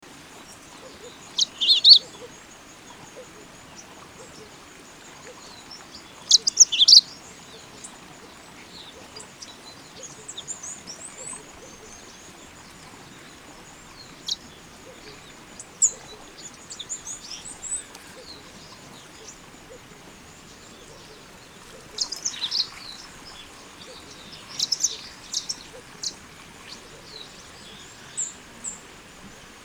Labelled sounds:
Yellow-rumped Seedeater (Crithagra xanthopygia)
- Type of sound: song
- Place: Jemma Valley, Ethiopia
- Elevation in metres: 1500
- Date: 2014-12-20 10:50
- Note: abbreviated song in response to playback from the same bird as in XC209972